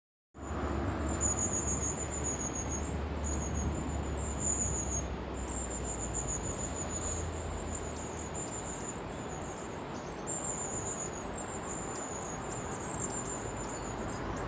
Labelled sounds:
Long-tailed Tit (Aegithalos caudatus)
- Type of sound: call, flight call
- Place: San Giovanni in Fiore, Provincia di Cosenza, Calabria, Italy
- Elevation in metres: 950
- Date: 2021-11-05 09:20